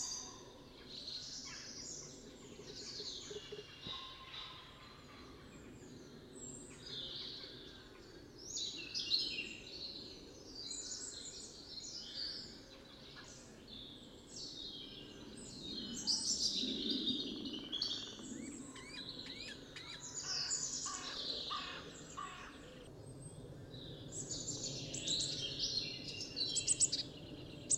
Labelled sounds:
European Green Woodpecker (Picus viridis)